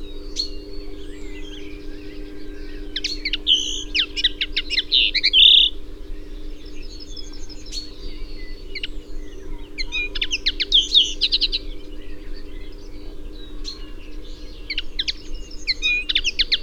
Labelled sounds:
Common Linnet (Linaria cannabina)
- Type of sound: song